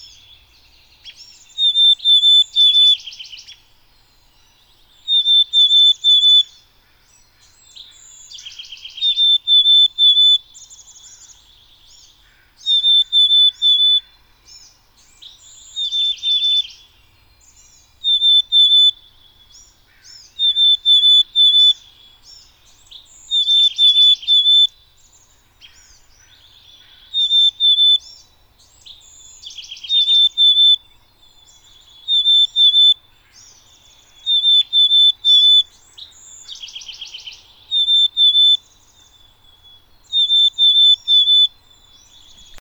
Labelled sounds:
Black-capped Chickadee (Poecile atricapillus)
- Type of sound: song